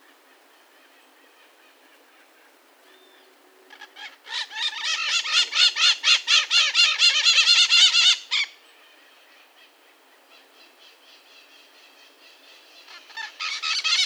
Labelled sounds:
White-eyed Parakeet (Psittacara leucophthalmus)
- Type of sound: song